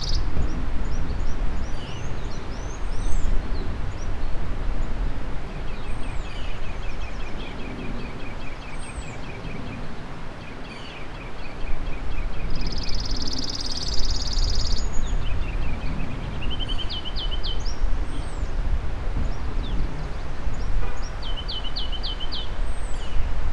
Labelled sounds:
Ruby-crowned Kinglet (Corthylio calendula)
- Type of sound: song